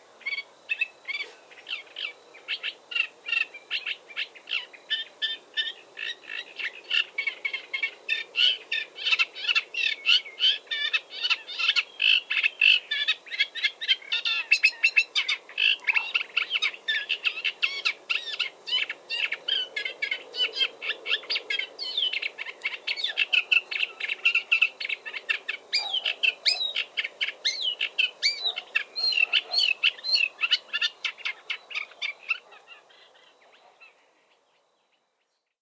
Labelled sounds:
Eurasian Reed Warbler (Acrocephalus scirpaceus)
- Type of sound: song